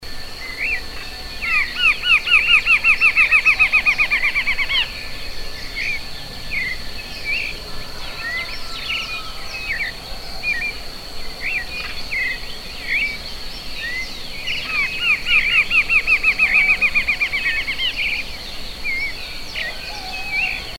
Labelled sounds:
Rufous-capped Antshrike (Thamnophilus ruficapillus)
- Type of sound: song
- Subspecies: cochabambae
- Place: Salta: Vaqueros 1355 m, Argentina
- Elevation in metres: 1355
- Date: 2019-11-26 06:11